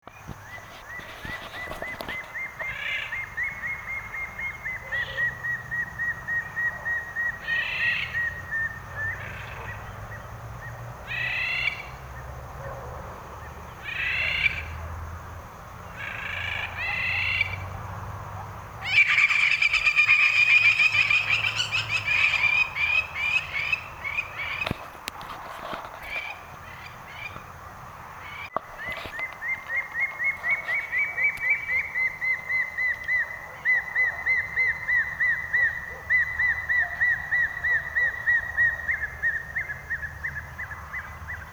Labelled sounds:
Spotted Thick-knee (Burhinus capensis)
- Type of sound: call
- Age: adult
- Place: Fleurdal, Bloemfontein, Free State, South Africa
- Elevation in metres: 1400
- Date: 2020-04-22 19:30